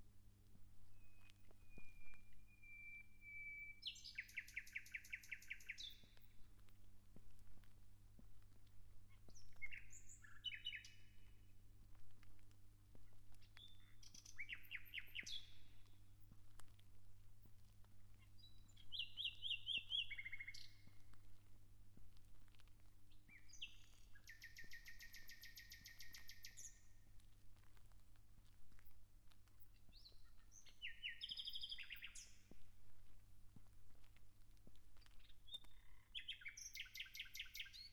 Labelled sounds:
Common Nightingale (Luscinia megarhynchos)
- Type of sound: song